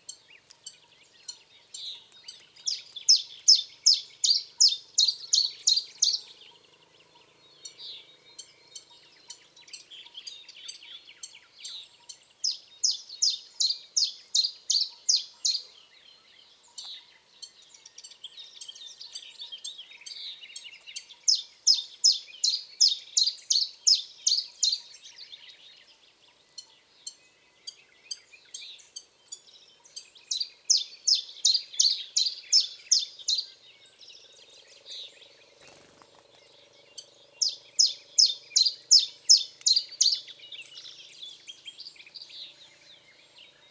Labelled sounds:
Common Chiffchaff (Phylloscopus collybita)
- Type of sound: song